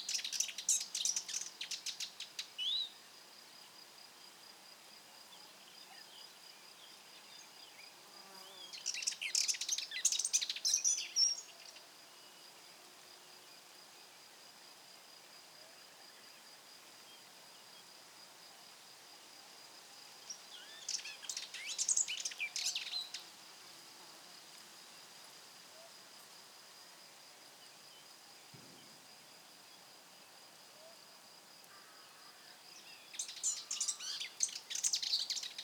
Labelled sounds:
Eastern Subalpine Warbler (Curruca cantillans)